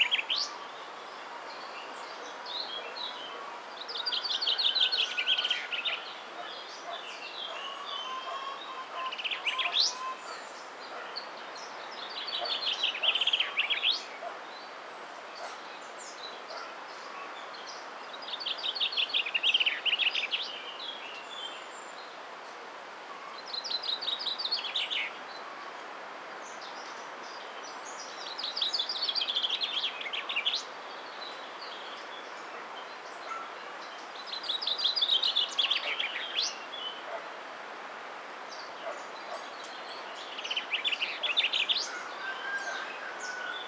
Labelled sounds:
Common Chaffinch (Fringilla coelebs)
- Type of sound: song